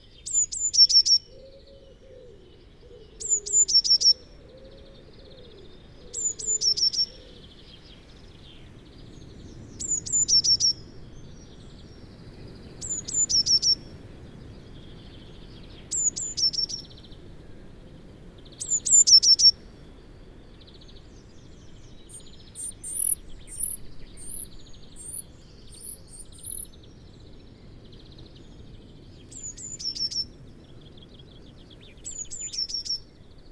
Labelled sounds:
Eurasian Blue Tit (Cyanistes caeruleus)
- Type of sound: song